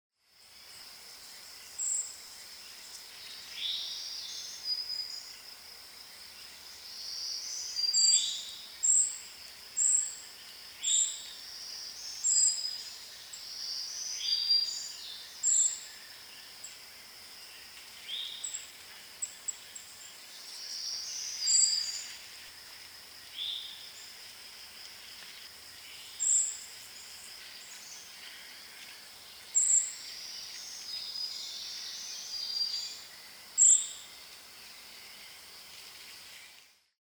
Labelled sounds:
Brown Creeper (Certhia americana)
- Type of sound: call
- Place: Laudholm Farms, Wells, Maine, United States
- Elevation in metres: 10
- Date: 2012-05-18 07:50